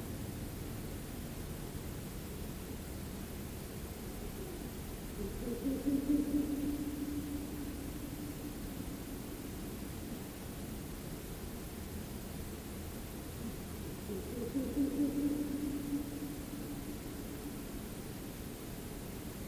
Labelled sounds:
Ural Owl (Strix uralensis)
- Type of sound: song